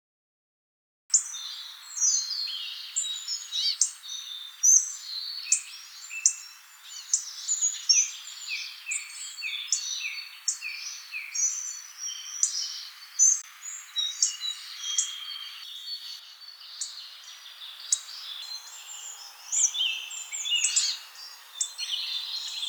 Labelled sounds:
Hawfinch (Coccothraustes coccothraustes)
- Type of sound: call, song
- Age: adult
- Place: NSG Seeholz (near Dießen am Ammersee), Landsberg/L., Oberbayern, Bayern, Germany
- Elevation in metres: 550
- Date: 2021-02-21 07:23
- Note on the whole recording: cut from a long recording on a frosty morning, intervals shorted. In the tree tops a lot of Coccothraustes are calling and singing (not always easy to distinguish)